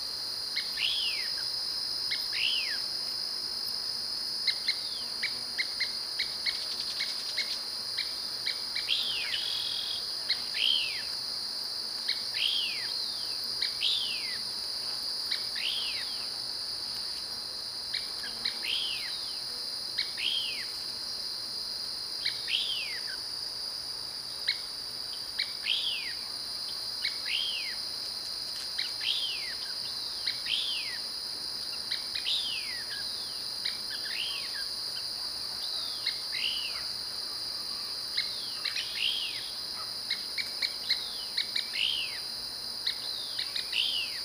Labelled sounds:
Couch's Kingbird (Tyrannus couchii)
- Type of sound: song